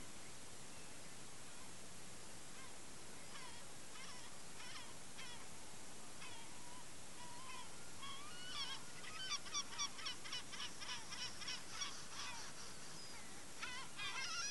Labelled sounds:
Lesser Black-backed Gull (Larus fuscus)
- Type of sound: nocturnal flight call
- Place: Ballycotton, County Cork, Ireland
- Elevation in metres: 0
- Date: 2022-08-09 03:00